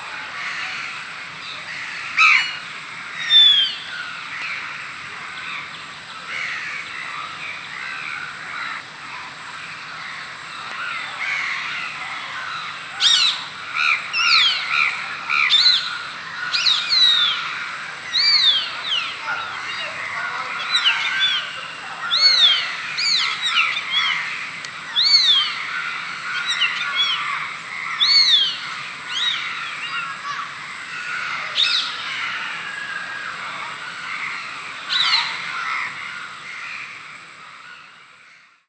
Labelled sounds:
Rose-ringed Parakeet (Psittacula krameri)
- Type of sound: call